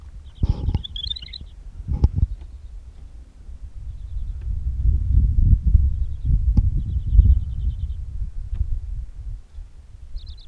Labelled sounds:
Large-billed Lark (Galerida magnirostris)
- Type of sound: call
- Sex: male
- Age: adult
- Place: Westend, near Jagersfontein rd, Free State, South Africa
- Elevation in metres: 1400
- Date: 2023-08-05 08:30